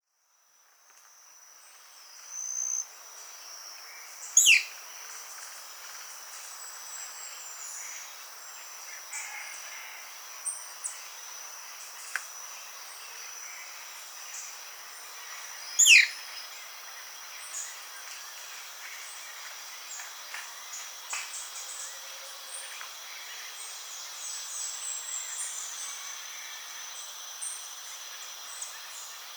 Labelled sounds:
Golden-collared Manakin (Manacus vitellinus)
- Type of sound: call
- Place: Hotel Tinamú Birding Nature Reserve, Colombia
- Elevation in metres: 1200
- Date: 2022-07-10 07:44